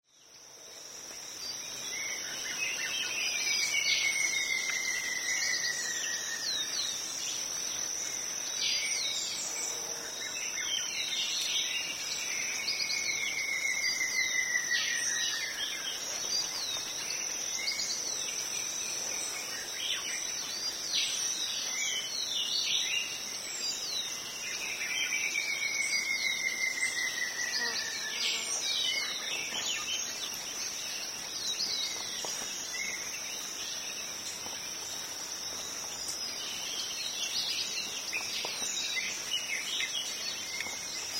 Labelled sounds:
Ivory-billed Woodcreeper (Xiphorhynchus flavigaster)
- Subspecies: eburneirostris
- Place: los tarrales, Guatemala
- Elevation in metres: 800
- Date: 2011-04-18 07:00
- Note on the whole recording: Moist evergreen forest. Coffee plantations